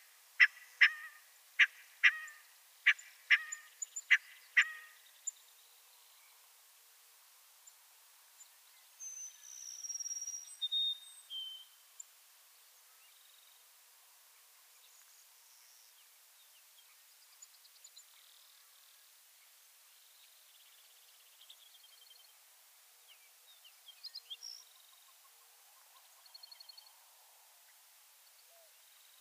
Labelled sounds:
Cassin's Sparrow (Peucaea cassinii)
- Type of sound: song